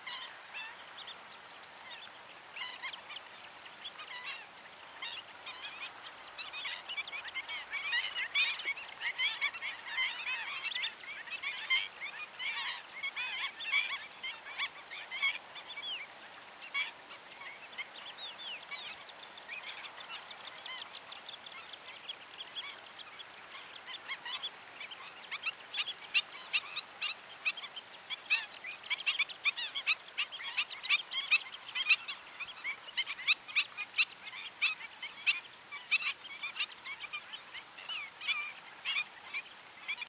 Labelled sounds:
Black-winged Stilt (Himantopus himantopus)
- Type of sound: call